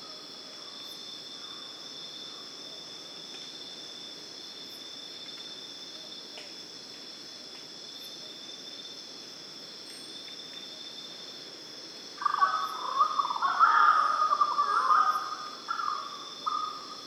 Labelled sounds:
Orange-footed Scrubfowl (Megapodius reinwardt)
- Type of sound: song